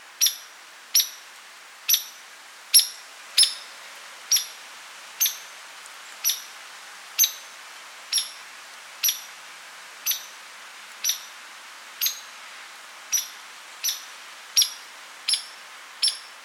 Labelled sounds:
Hairy Woodpecker (Leuconotopicus villosus)
- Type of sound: call